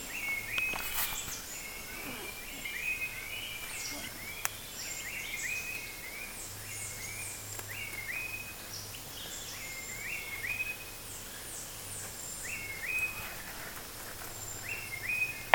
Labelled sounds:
White-breasted Wood Wren (Henicorhina leucosticta)
- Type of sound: song
- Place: Rancho Naturalista, Costa Rica
- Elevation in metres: 1000
- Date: 2018-03-07 08:30